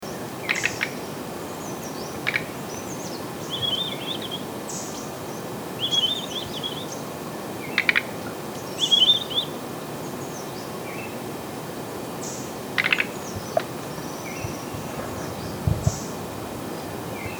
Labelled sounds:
White-browed Bush Robin (Tarsiger indicus)
- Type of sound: call, song
- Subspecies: indicus
- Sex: male
- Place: Mishmi Hills nr Muyudia Pass, Arunachal Pradesh, India
- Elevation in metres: 2600
- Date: 2013-04-08
- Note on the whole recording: The bird is giving low-pitched calls and three song phrases near the beginning, followed by some kind of vocalisation that sounds like (and could be?) wing noises near the end, starting around 1:02 (62 sec)